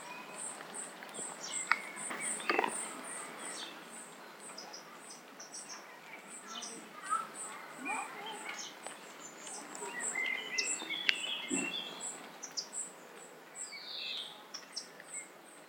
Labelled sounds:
Spotted Flycatcher (Muscicapa striata)
- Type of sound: call